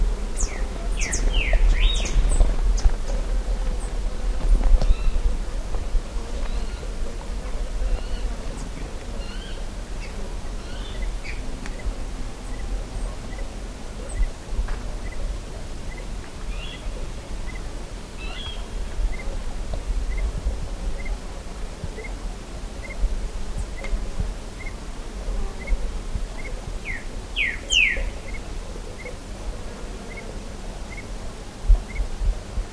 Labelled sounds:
Streaked Saltator (Saltator striatipectus)
- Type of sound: song
- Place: Estoraques, Colombia
- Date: 2005-08-01 8:27